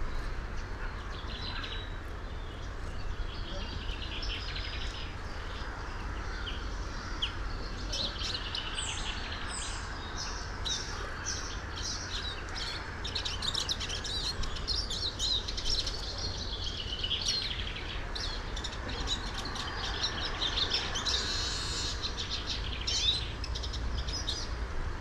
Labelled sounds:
Eurasian Siskin (Spinus spinus)
- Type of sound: song